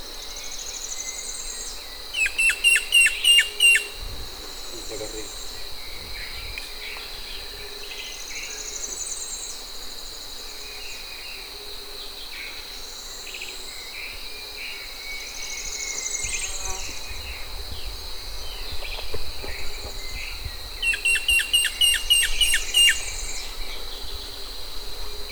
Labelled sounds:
Yellow-browed Woodpecker (Piculus aurulentus)
- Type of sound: song